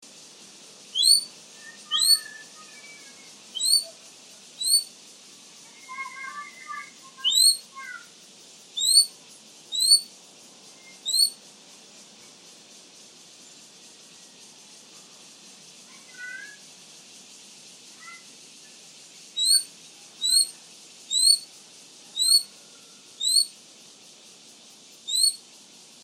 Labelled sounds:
Crested Goshawk (Accipiter trivirgatus)
- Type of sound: begging call, call
- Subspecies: formosae
- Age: juvenile
- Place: Shilin District, Taipei City, Taiwan
- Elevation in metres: 10
- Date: 2014-07-02 11:30